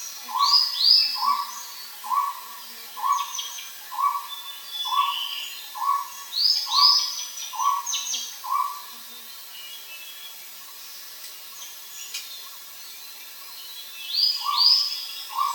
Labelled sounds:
Scarlet Minivet (Pericrocotus speciosus)
- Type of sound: call
- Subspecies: fohkiensis
- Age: adult
- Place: 德孚自然保护区(DoFu Natural Reserve), Baise, Guangxi, China
- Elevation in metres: 1200
- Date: 2022-08-04 07:03
- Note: zoom F1+sgh6 recorded calls from a bird in a flock